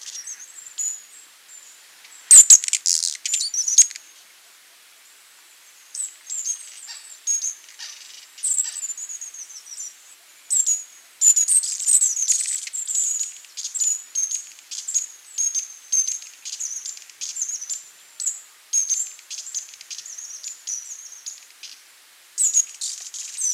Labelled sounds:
Green-backed Firecrown (Sephanoides sephaniodes)